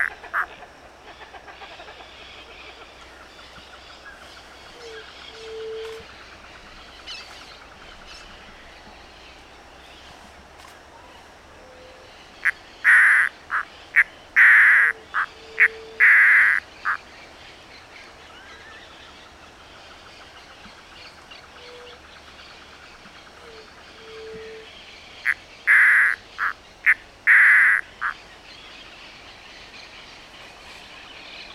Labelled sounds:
Mato Grosso Antbird (Cercomacra melanaria)
- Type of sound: song